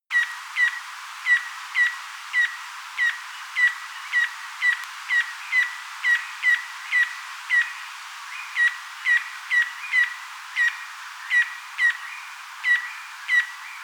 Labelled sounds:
Green-backed Camaroptera (Camaroptera brachyura)
- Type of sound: call
- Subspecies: pileata
- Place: Unguja Ukuu (western part of Jozani NP_rarely visited_includes birds from just outside the forest), Tanzania
- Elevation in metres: 35
- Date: 2021-01-22 10:45